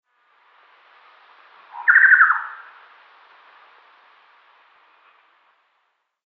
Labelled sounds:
Chucao Tapaculo (Scelorchilus rubecula)
- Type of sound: song
- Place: PN Lago Puelo, Chubut, Argentina